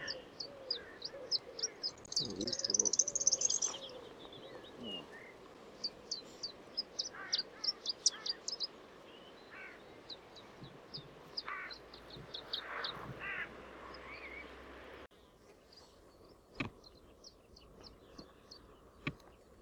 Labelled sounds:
Iberian Chiffchaff (Phylloscopus ibericus)